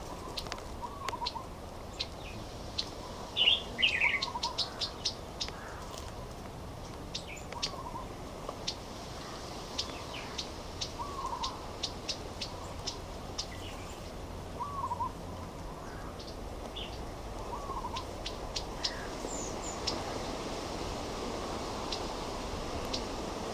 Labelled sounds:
Mauritius Fody (Foudia rubra)
- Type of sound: call
- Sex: male
- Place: Ile aux Aigrettes, Grand Port District, Mauritius
- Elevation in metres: 10
- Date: 2016-11-28 13:00
- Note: This small island is a great place to see this rare species, introduced here where there are no land predators, though I did regrettably see a House Crow fly over